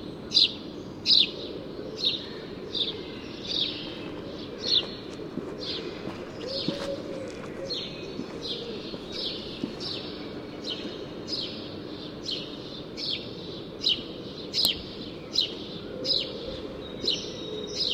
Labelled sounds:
House Sparrow (Passer domesticus)
- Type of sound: call